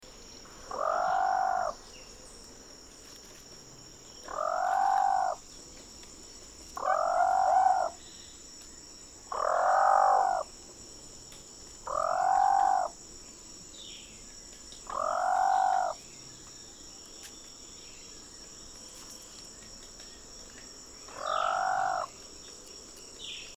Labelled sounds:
Short-billed Pigeon (Patagioenas nigrirostris)
- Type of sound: call
- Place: La Selva, Sarapiqui, Heredia, Costa Rica
- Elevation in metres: 400
- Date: 2011-02-10 06:20
- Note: calls from a pair of birds